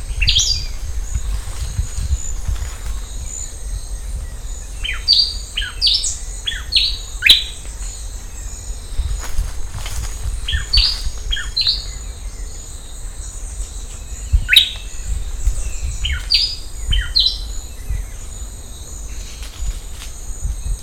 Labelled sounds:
Riverside Wren (Cantorchilus semibadius)
- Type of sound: song